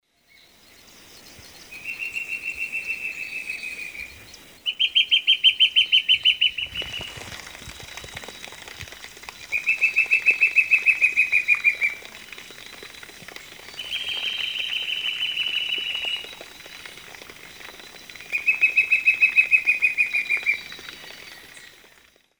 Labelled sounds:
Western Fire-eye (Pyriglena maura)
- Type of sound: duet
- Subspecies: castanoptera
- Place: Napo: Narupa, Ecuador
- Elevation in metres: 1200